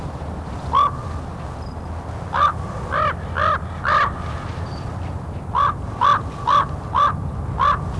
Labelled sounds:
Northern Raven (Corvus corax)
- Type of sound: song
- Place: Moraine Park Campground, Rocky Mtn NP, Colorado, United States
- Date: 1985-06-20